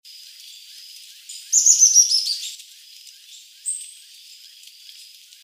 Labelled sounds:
Rufous-lored Tyrannulet (Phylloscartes flaviventris)
- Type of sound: song?
- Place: Henri Pittier NP, Aragua, Venezuela
- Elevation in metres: 1100
- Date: 2009-03-03